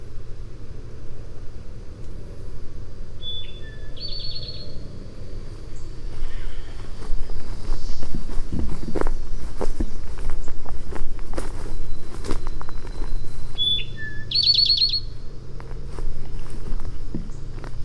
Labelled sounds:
Eastern Towhee (Pipilo erythrophthalmus)
- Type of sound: song
- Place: Palmer property (near Warrensburg), Johnson County, Missouri, United States
- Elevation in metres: 260
- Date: 2022-07-10 16:00